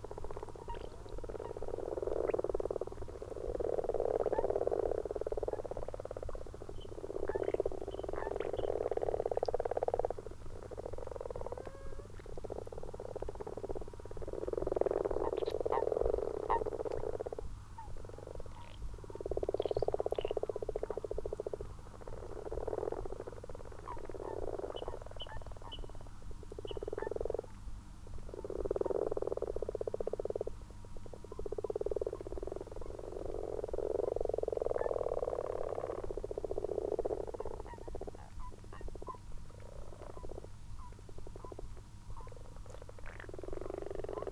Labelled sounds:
Common Frog (Rana temporaria)
- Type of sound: advertisement call